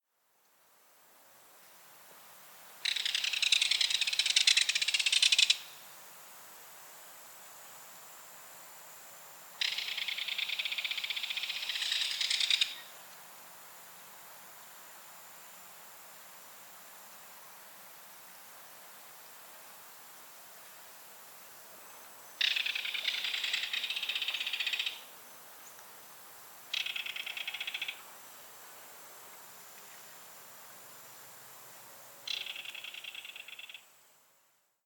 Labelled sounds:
Belted Kingfisher (Megaceryle alcyon)
- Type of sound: call, song
- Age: adult
- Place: Skidaway Island, Chatham County, GA USA, United States
- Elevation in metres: 0
- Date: 2020-09-23 17:00
- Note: A pair of kingfishers, regular at a small lagoon respond to each other. They do not breed at this location. This does not appear to be a territorial dispute. It is a regular occurrence